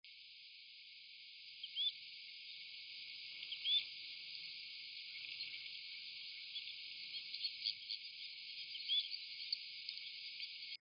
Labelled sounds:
Semipalmated Plover (Charadrius semipalmatus)
- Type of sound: call
- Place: Parque Nacional da Lagoa do Peixe - Mostardas, Rio Grande do Sul, Brazil
- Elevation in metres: 0
- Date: 2008-10-18 16:45
- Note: frequency filtered because of wind